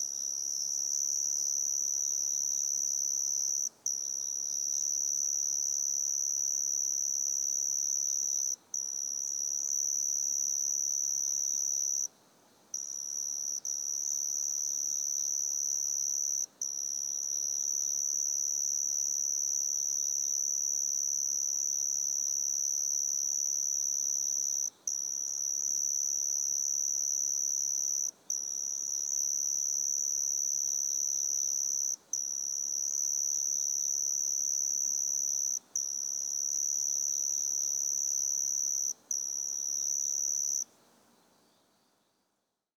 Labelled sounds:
Polionemobius taprobanense
- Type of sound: calling song